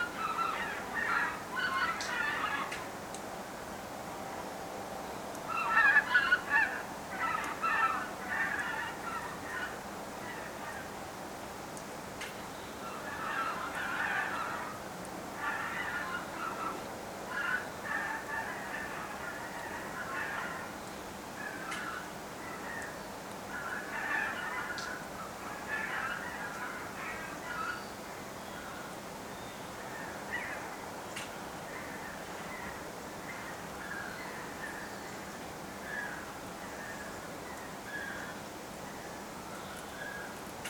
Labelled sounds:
Greater White-fronted Goose (Anser albifrons)
- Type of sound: nocturnal flight call